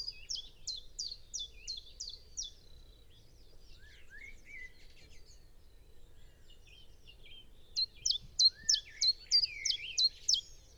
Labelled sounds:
Common Chiffchaff (Phylloscopus collybita)
- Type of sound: song